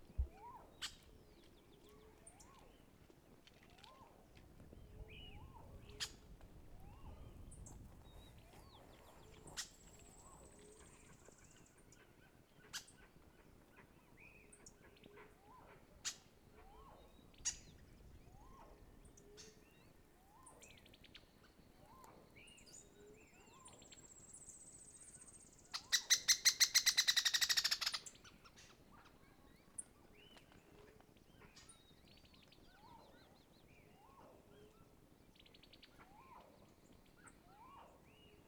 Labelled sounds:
Buff-browed Foliage-gleaner (Syndactyla rufosuperciliata)
- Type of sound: song
- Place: Abra de Jaire, León, Doctor Manuel Belgrano Department, Jujuy, Argentina
- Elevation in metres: 1900
- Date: 2022-10-29 06:30
- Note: Estrato Alto de Bosque Montano, dos ejemplares observados